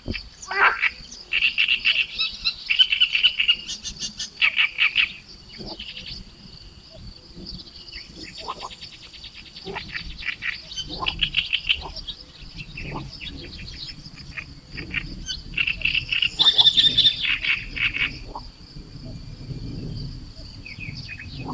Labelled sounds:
Great Reed Warbler (Acrocephalus arundinaceus)
- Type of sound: song